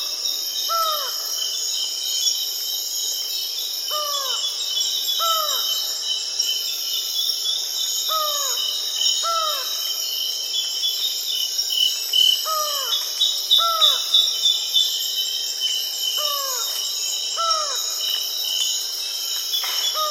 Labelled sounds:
Lined Forest Falcon (Micrastur gilvicollis)
- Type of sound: song